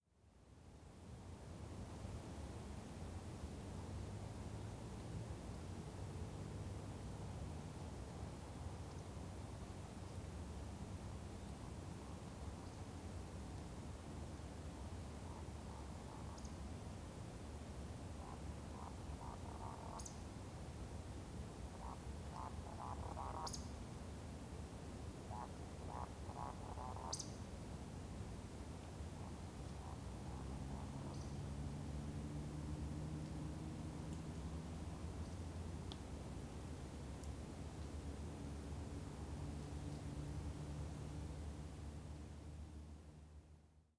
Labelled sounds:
Eurasian Woodcock (Scolopax rusticola)
- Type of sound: song
- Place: Naturpark Stromberg-Heuchelberg, Baden-Württemberg, Germany
- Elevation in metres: 300
- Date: 2021-05-08 21:47